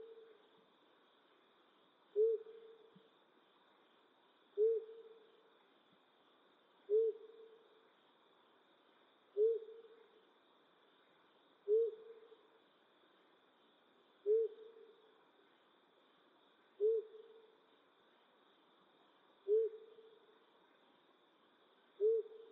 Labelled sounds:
Flammulated Owl (Psiloscops flammeolus)
- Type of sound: song